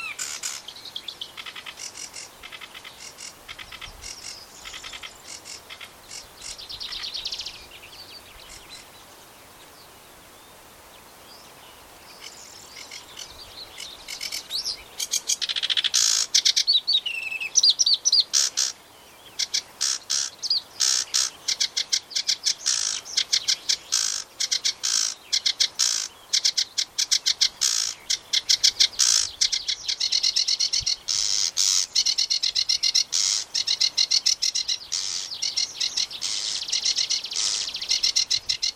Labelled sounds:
Sedge Warbler (Acrocephalus schoenobaenus)
- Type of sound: song